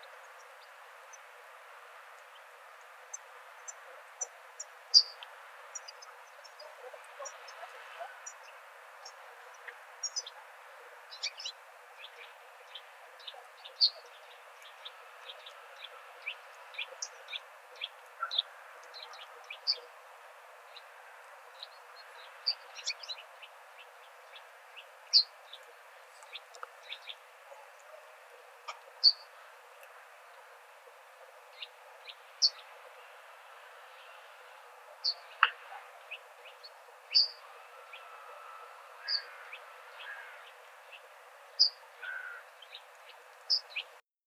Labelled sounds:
Yellowhammer (Emberiza citrinella)
- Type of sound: call